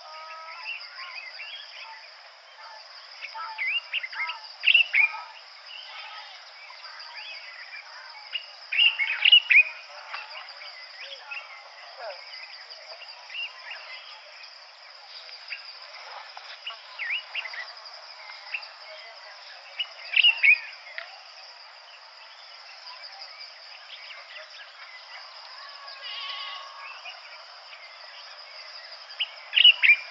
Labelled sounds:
Dark-capped Bulbul (Pycnonotus tricolor)